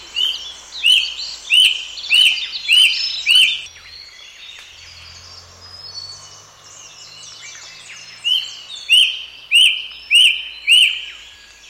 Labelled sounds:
Rusty-breasted Cuckoo (Cacomantis sepulcralis)
- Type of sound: song
- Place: Lore Lindu National Park, Sulawesi, Indonesia
- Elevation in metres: 1900
- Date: 2013-09-28 14:30